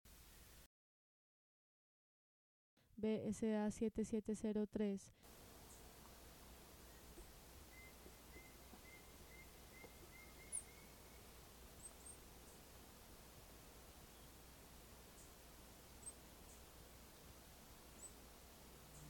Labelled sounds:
Grey-browed Brushfinch (Arremon assimilis)